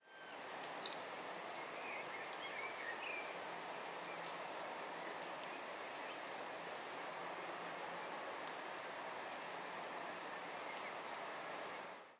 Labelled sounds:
Goldcrest (Regulus regulus)
- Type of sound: call
- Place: Stolowe Mts NP (near Radków), Kłodzko County, Lower Silesian Voivodeship, Poland
- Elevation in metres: 500
- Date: 2024-02-29 16:30